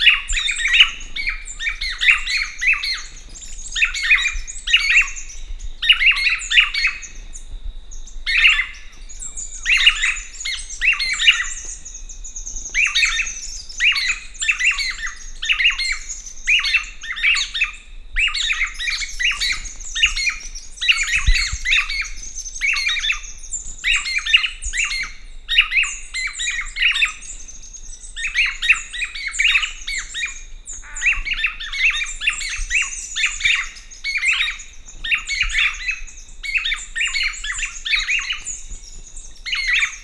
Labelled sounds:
Blue Manakin (Chiroxiphia caudata)
- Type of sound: song